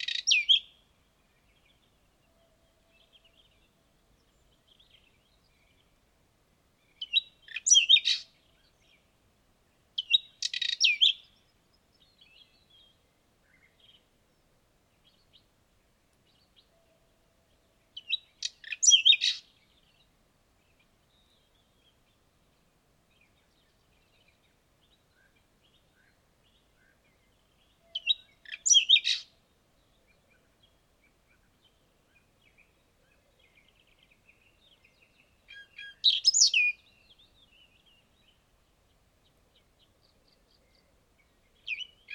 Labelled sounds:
Whinchat (Saxicola rubetra)
- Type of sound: song